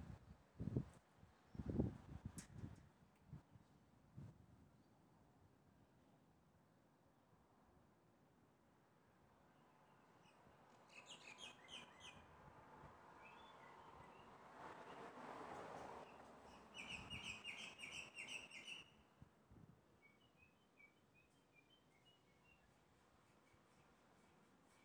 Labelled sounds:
Common Myna (Acridotheres tristis)
- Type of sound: song